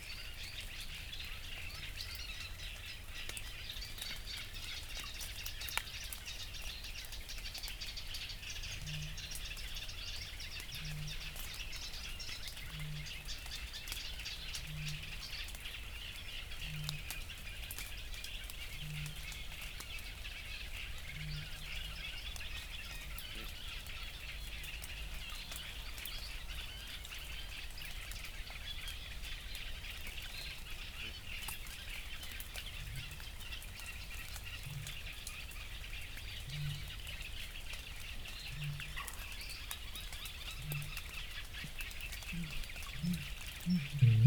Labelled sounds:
Eurasian Bittern (Botaurus stellaris)
- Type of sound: song